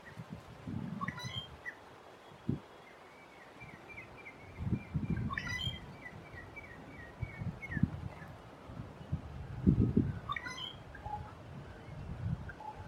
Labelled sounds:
Rufous Treepie (Dendrocitta vagabunda)
- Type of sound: song
- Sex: male
- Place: New Delhi, South East Delhi, Delhi, India
- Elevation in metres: 240
- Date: 2017-02-04 08:00
- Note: Observed making call/song. Video available. Some noise reduction